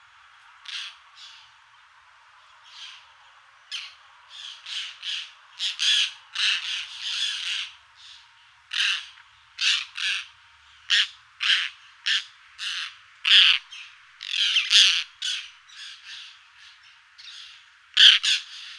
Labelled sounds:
Roseate Tern (Sterna dougallii)
- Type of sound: flight call